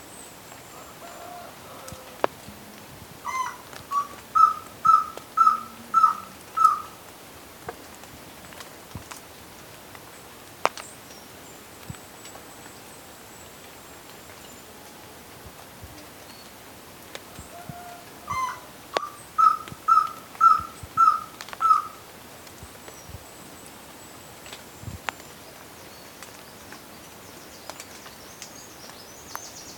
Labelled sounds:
Pale-billed Antpitta (Grallaria carrikeri)
- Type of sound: song
- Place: Cresta San Lorenzo, Amazonas, Peru
- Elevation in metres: 3100
- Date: 2013-08-11 09:00